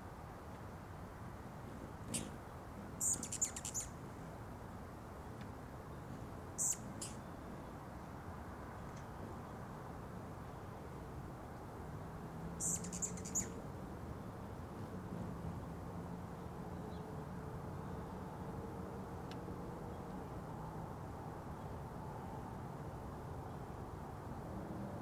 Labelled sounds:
Rufous Hummingbird (Selasphorus rufus)
- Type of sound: call